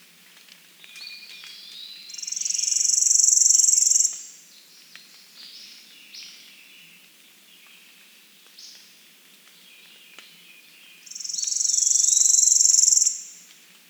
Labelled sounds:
Worm-eating Warbler (Helmitheros vermivorum)
- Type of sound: song